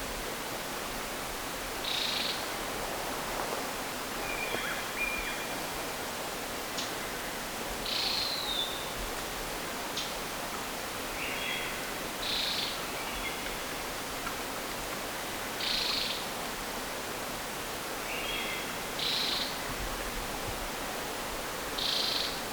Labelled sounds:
Cinnamon Bracken Warbler (Bradypterus cinnamomeus)
- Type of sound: call